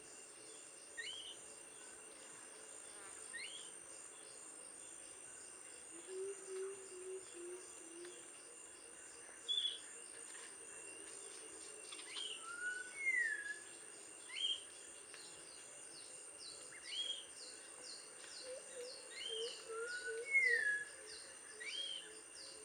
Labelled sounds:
White-tailed Alethe (Alethe diademata)